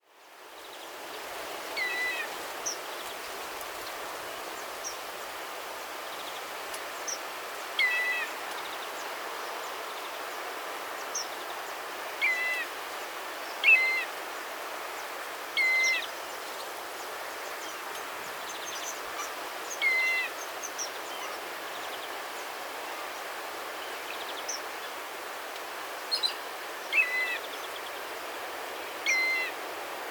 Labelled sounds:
Common Redshank (Tringa totanus)
- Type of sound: call
- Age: juvenile
- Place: Sentina Natural Regional Reserve, San Benedetto del Tronto, AP, Italy
- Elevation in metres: 0
- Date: 2016-07-14 18:30
- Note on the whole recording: A single juvenile among other shorebirds and wildfowls